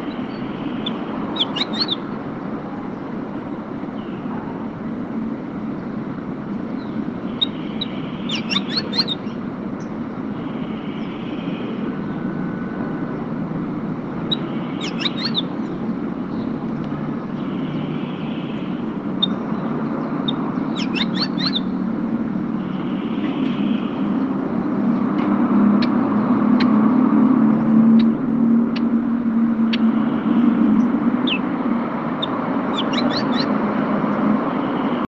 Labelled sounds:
Carib Grackle (Quiscalus lugubris)